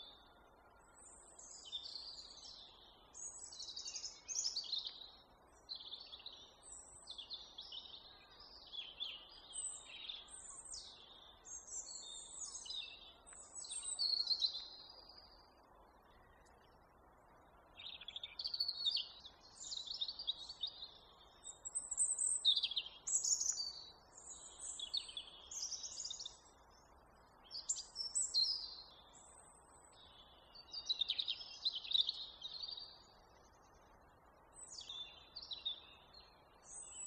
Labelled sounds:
European Robin (Erithacus rubecula)
- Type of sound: song